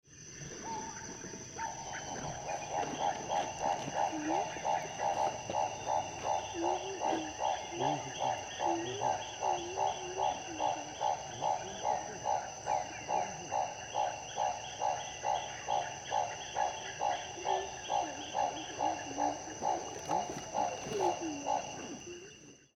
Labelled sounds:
Yellow-billed Turaco (Tauraco macrorhynchus)
- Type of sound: song
- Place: Kakum NP, Ghana
- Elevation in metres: 140
- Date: 2017-11-04 07:23